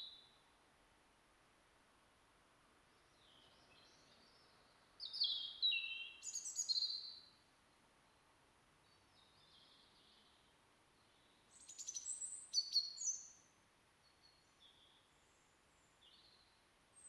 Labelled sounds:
European Robin (Erithacus rubecula)
- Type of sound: song